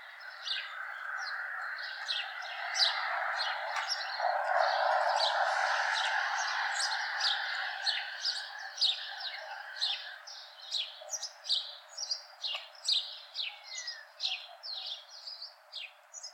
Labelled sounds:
Eurasian Tree Sparrow (Passer montanus)
- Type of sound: song